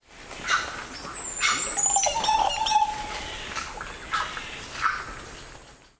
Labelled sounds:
Green Oropendola (Psarocolius viridis)
- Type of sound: song
- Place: Rio Grande forest reserve, Bolívar, Venezuela
- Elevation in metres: 160
- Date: 2010-02-06 00:00